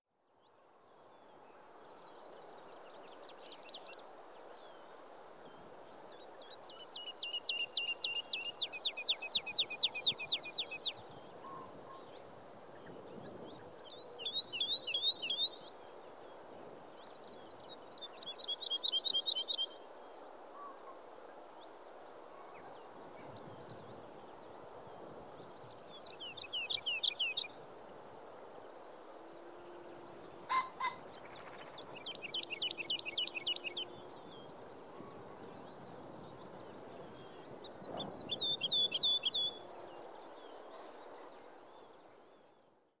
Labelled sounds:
Woodlark (Lullula arborea)
- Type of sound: call
- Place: North Norfolk District (near Kelling), Norfolk, England, United Kingdom
- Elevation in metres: 70
- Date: 2017-03-13 09:00
- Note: Unmodified recording. Heathland - freshly ploughed soil to allow heather regeneration. On the ground calling